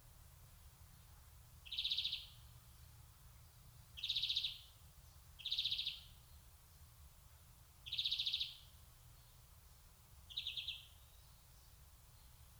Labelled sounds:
European Greenfinch (Chloris chloris)
- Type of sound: song